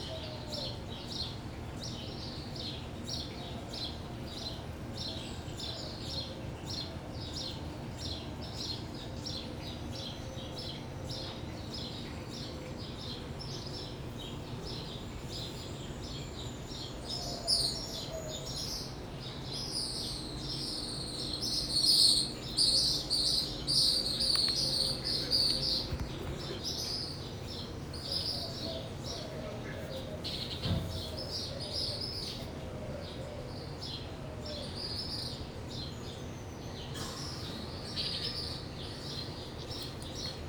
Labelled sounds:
Antillean Nighthawk (Chordeiles gundlachii)
- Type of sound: call